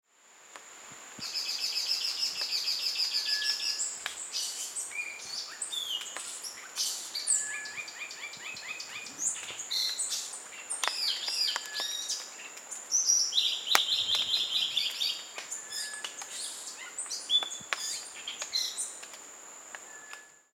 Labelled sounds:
Violaceous Euphonia (Euphonia violacea)
- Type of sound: imitation, song
- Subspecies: rodwayi
- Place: Awala-Yalimapo, Coswine, French Guiana
- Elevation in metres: 9
- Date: 2010-01-15